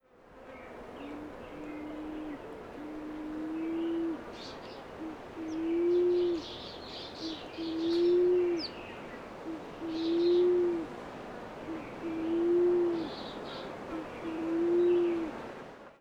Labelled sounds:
Pink Pigeon (Nesoenas mayeri)
- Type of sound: song
- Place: Alexandra Falls, Black River Gorges National Park, Savanne District, Mauritius
- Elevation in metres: 700
- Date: 2017-10-03 11:30
- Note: Low-pass filtered (1000Hz, 6dB)